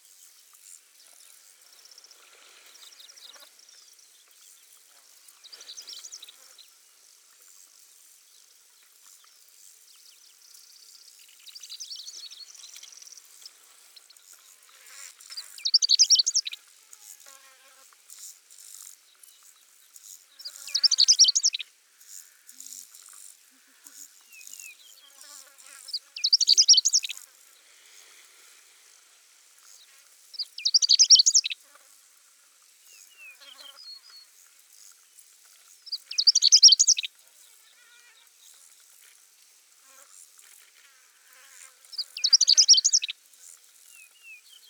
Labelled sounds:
Chestnut-eared Bunting (Emberiza fucata)
- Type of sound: song